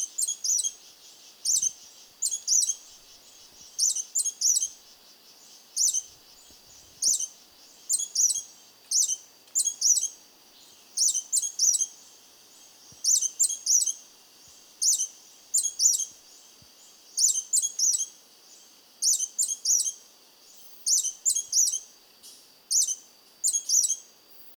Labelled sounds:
Scale-throated Hermit (Phaethornis eurynome)
- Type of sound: song